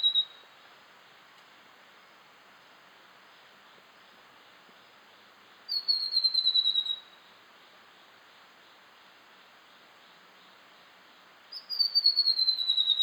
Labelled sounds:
Grey-throated Babbler (Stachyris nigriceps)
- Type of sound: song